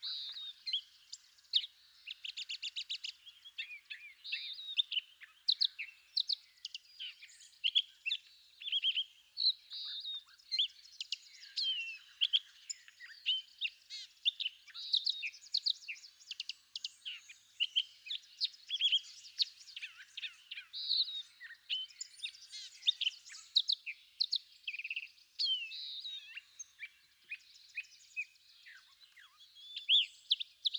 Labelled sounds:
Ocellated Thrasher (Toxostoma ocellatum)